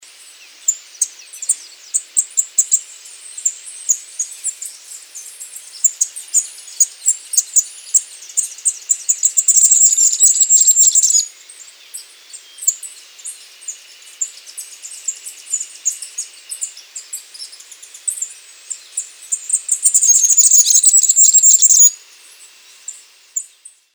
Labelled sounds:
Masked Flowerpiercer (Diglossa cyanea)
- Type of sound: song
- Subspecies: cyanea
- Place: Reserva Rio Blanco, Aguas de Manizales, Manizales, Colombia
- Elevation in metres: 2580
- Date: 2012-04-20 05:54